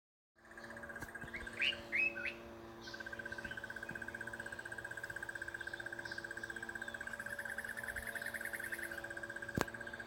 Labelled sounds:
Crested Barbet (Trachyphonus vaillantii)
- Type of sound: call, duet
- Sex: female, male
- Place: Walter Sisulu Botanical Garden, Roodepoort, City of Johannesburg Metropolitan Municipality, Gauteng, South Africa
- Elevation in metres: 1500
- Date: 2019-09-20 09:30